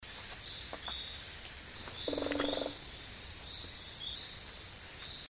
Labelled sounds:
Scaly-breasted Woodpecker (Celeus grammicus)
- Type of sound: drumming
- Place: Bosque de los Carpinteros - San Jorge/Morelia, Caquetá, Colombia
- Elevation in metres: 260
- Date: 2021-03-13 16:30